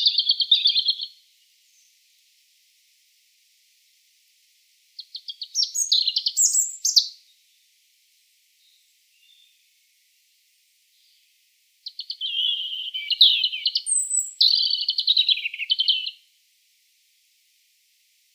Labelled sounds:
European Robin (Erithacus rubecula)
- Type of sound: song